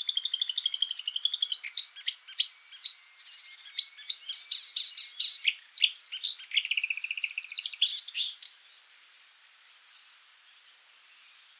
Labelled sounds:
Marsh Warbler (Acrocephalus palustris)
- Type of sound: song